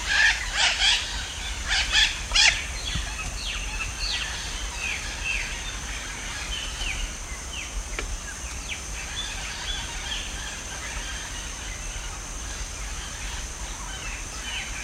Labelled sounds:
Red-shouldered Macaw (Diopsittaca nobilis)
- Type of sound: call